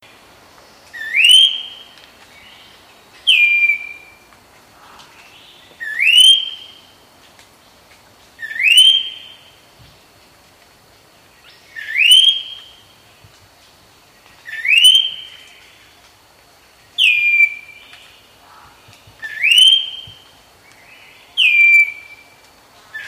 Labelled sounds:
Streaked Wren-Babbler (Gypsophila brevicaudata)
- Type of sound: song
- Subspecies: stevensi
- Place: Khammouane Province, Laos
- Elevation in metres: 220
- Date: 2019-05-12 09:30